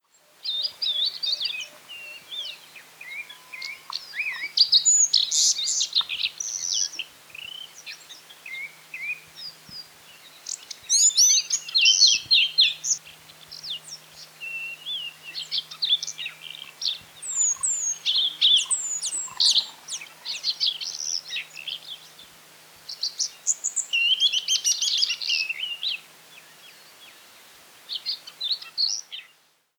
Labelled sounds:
Sabota Lark (Calendulauda sabota)
- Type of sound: song
- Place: Klerksdorp, Southern DC, North West, South Africa
- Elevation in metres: 1400
- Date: 2019-03-12 07:00
- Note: Bird singing from top of thorn tree